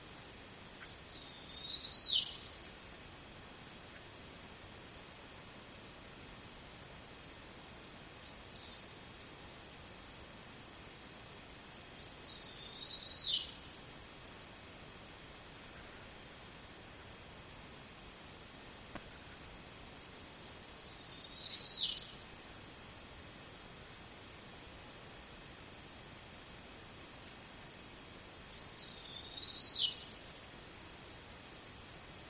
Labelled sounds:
Sunda Bush Warbler (Horornis vulcanius)
- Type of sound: song
- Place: Mount Kerinci, West Sumatra, Sumatra, Indonesia
- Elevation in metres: 2100
- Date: 2015-02-25 15:30